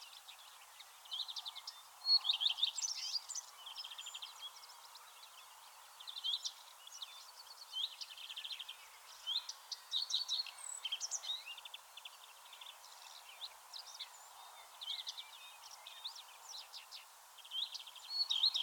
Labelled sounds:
Common Redstart (Phoenicurus phoenicurus)
- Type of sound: song
- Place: Hov, Uppsala, Uppsala län, Sweden
- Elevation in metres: 30
- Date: 2023-05-12 06:05
- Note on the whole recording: HPF 3000 NOTCHF 300 0,3